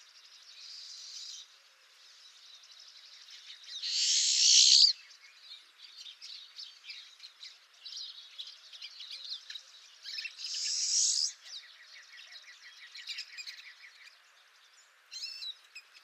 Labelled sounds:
Pine Siskin (Spinus pinus)